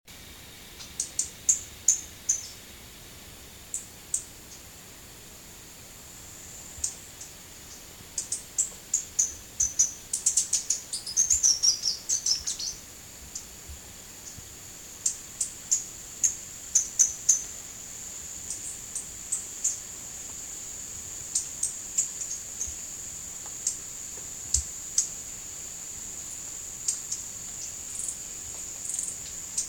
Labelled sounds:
Three-striped Warbler (Basileuterus tristriatus)
- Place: Vereda La Esmeralda, Alto río Yurayaco, Colombia
- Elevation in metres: 1000
- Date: 2000-01-09